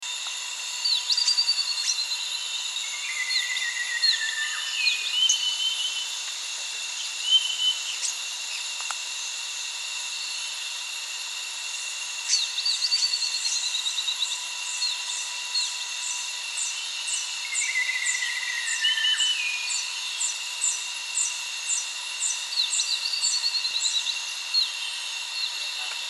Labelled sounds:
Violet Cuckoo (Chrysococcyx xanthorhynchus)
- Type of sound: call, song
- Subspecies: amethystinus
- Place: Mindanao: Bislig; PICOP, Philippines
- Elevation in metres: 100
- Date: 2010-04-18